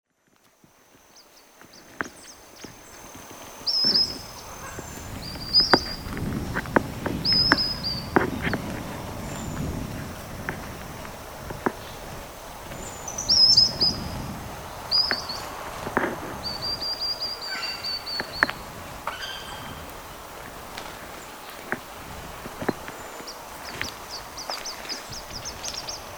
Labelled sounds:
Cuban Pewee (Contopus caribaeus)
- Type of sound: call
- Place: Abaco Island, Bahamas
- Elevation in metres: 10
- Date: 2010-01-04